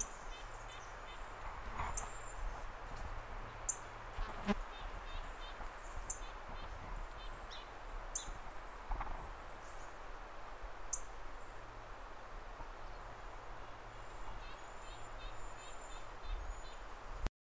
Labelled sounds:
Orange-crowned Warbler (Leiothlypis celata)
- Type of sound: call